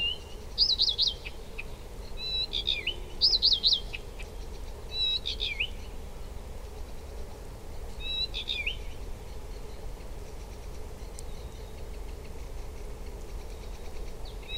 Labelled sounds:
Blyth's Reed Warbler (Acrocephalus dumetorum)